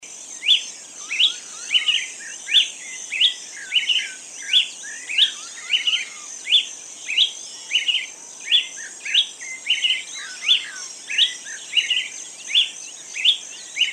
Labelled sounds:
Brazilian Tanager (Ramphocelus bresilia)
- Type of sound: dawn song
- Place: Maraú, BA. Campinho, Brazil
- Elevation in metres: 50
- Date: 2001-01-22 06:00
- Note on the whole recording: In mangroves beside road to Campinho